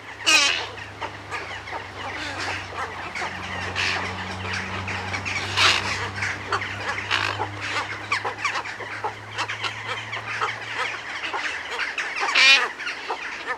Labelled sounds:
Western Cattle Egret (Bubulcus ibis)